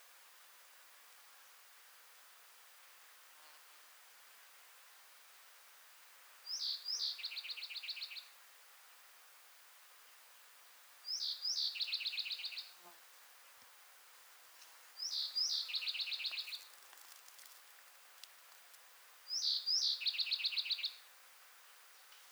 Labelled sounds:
Yellow-eyed Junco (Junco phaeonotus)
- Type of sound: song